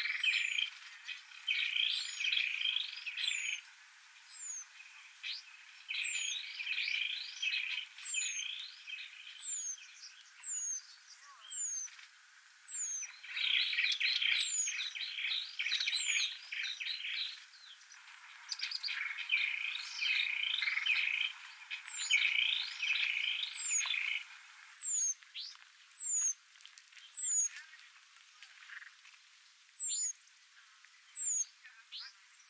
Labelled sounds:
Hunter's Cisticola (Cisticola hunteri)
- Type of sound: song